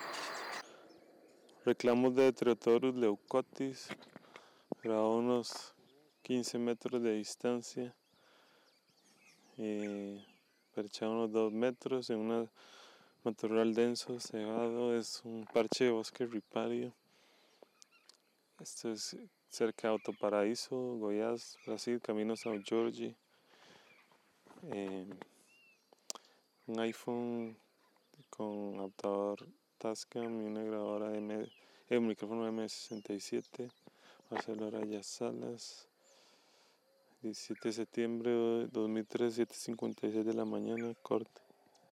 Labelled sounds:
Buff-breasted Wren (Cantorchilus leucotis)
- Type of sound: call